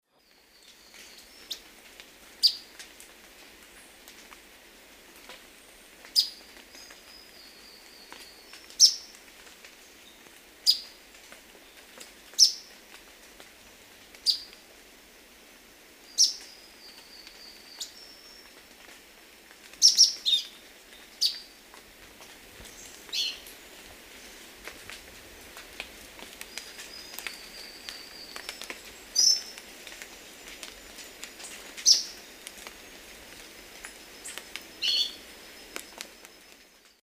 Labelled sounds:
Orange-bellied Euphonia (Euphonia xanthogaster)
- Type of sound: call
- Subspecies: quitensis
- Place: Esmeraldas: Río Negro Chico, S of Alto Tambo, Ecuador
- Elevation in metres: 1100
- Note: Moore et al. 2013: Bird Sounds of Ecuador DVD Pair (with imitation of Ornate Flycatcher)